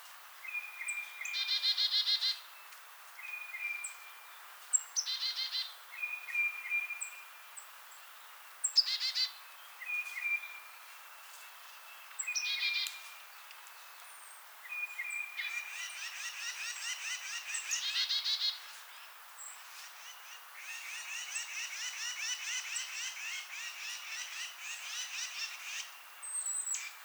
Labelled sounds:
Carolina Chickadee (Poecile carolinensis)
- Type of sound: call